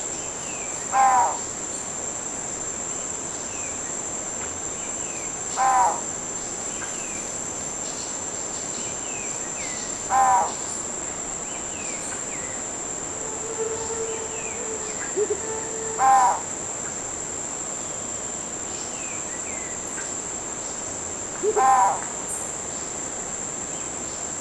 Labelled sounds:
Broad-billed Motmot (Electron platyrhynchum)
- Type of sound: song